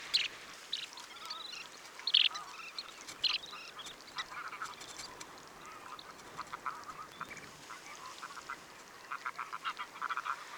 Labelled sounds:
Curlew Sandpiper (Calidris ferruginea)
- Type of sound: flight call
- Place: Zavkhan, Uvs, Mongolia
- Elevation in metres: 1100
- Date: 2022-09-06 07:30